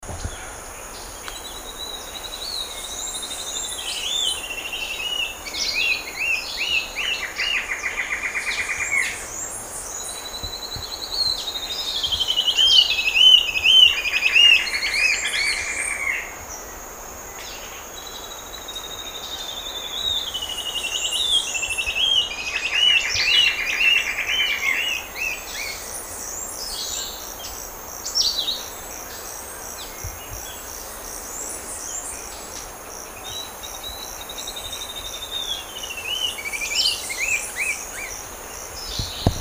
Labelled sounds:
Brown-billed Scythebill (Campylorhamphus pusillus)
- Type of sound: song
- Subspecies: borealis
- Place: Bosque del Rio Tigre, Costa Rica
- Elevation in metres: 130
- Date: 2013-12-27 09:30